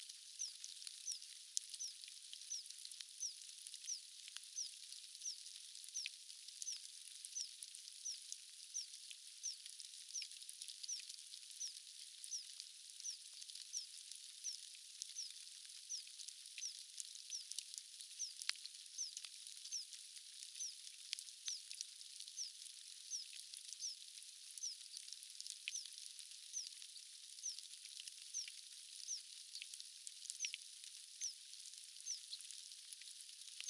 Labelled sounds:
Zitting Cisticola (Cisticola juncidis)
- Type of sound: song
- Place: Rosswiesen, Aigen im Ennstal, Steiermark, Austria
- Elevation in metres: 650
- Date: 2022-08-19 08:00